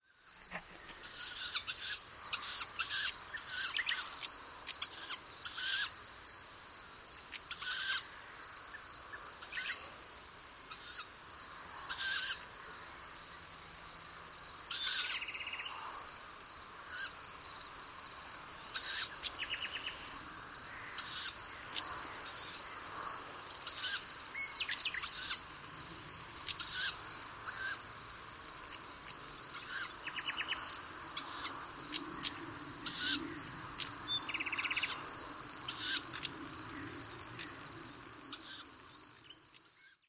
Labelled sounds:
Tawny Owl (Strix aluco)
- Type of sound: call
- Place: Vourey (Isere), France
- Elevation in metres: 187
- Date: 2004-06-01
- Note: pulli